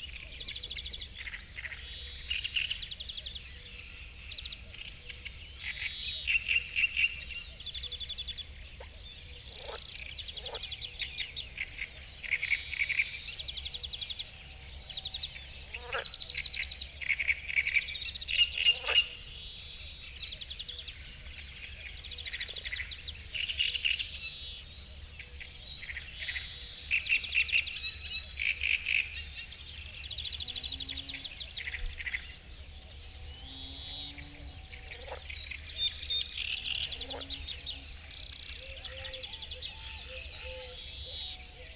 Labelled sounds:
Marsh Frog (Pelophylax ridibundus)
- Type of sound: advertisement call